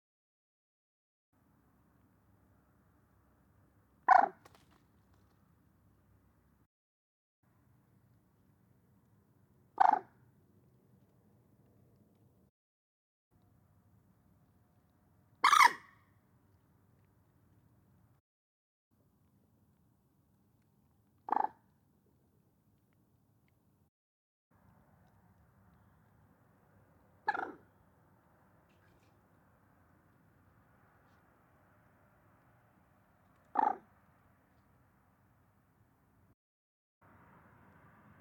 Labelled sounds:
Common Moorhen (Gallinula chloropus)